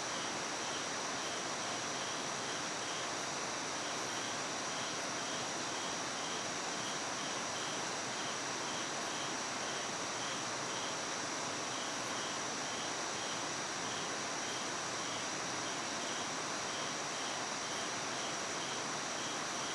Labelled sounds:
Mountain Scops Owl (Otus spilocephalus)
- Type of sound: song